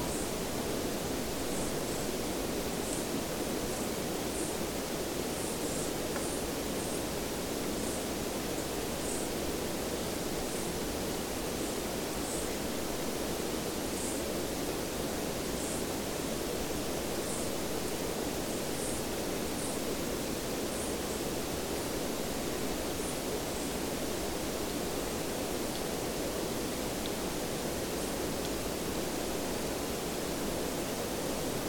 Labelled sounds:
Northern Saw-whet Owl (Aegolius acadicus)